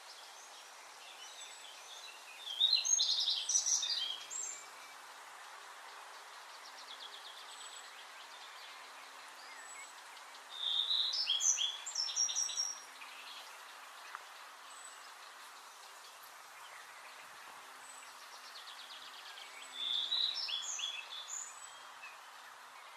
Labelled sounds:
Common Redstart (Phoenicurus phoenicurus)
- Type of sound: song